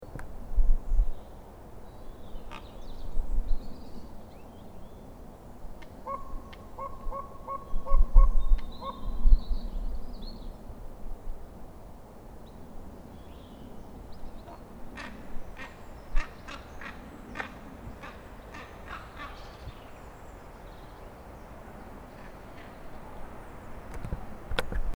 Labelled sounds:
Northern Raven (Corvus corax)
- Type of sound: call
- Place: Great Britain, Rutland, England, United Kingdom
- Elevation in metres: 100
- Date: 2020-01-27 10:30
- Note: Two types of call (croak and honk) from pair near nest in conifer